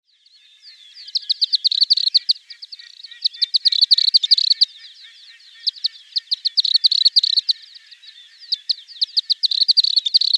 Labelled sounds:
Buff-winged Cinclodes (Cinclodes fuscus)
- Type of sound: song
- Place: Torres del Paine, XII Region, Chile
- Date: 2002-11-12